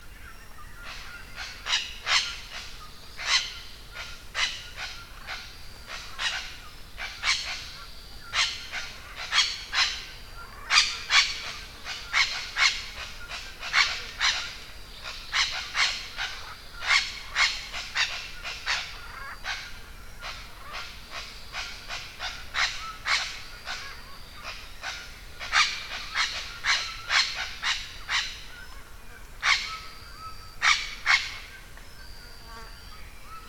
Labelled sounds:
Curl-crested Aracari (Pteroglossus beauharnaisii)
- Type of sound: call
- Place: Rio Cristalino Jungle Lodge, Mato Grosso, Brazil
- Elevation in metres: 200
- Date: 2005-07-24 07:45